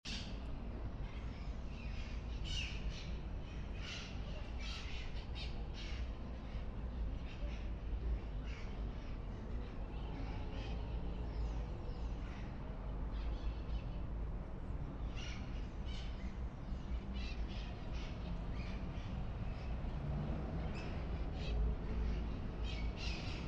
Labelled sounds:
Mitred Parakeet (Psittacara mitratus)
- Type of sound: call
- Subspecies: mitratus
- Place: Santa Cruz de la Sierra, Provincia de Andrés Ibáñez, Departamento de Santa Cruz, Bolivia
- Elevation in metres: 420
- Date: 2016-09-04 17:30
- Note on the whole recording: Thirty or more birds gathering pre-roost in trees beside the hotel